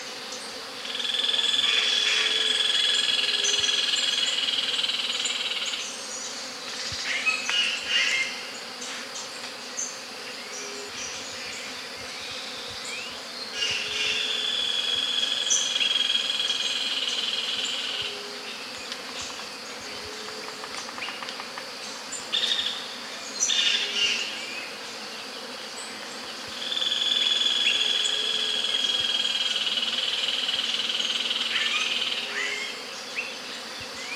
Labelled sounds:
Grey-crowned Woodpecker (Colaptes auricularis)
- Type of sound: call, rattle call
- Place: La Bajada, Nayarit 50 -, Mexico
- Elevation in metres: 200
- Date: 2002-04-01 09:00